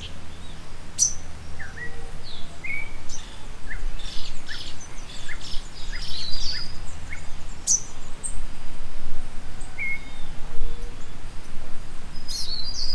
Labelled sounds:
Chestnut-capped Warbler (Basileuterus delattrii)